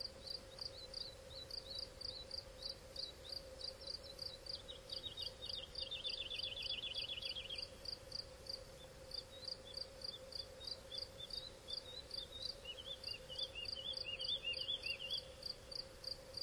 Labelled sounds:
Woodlark (Lullula arborea)
- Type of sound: song